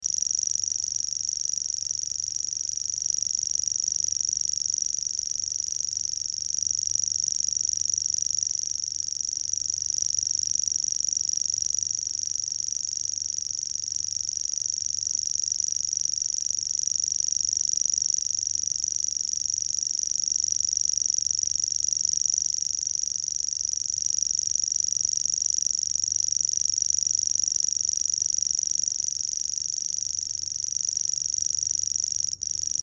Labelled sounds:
Common Grasshopper Warbler (Locustella naevia)
- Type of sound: song
- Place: Leina, Sandsöya, Möre og Romsdal, Norway
- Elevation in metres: 7
- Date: 2013-05-17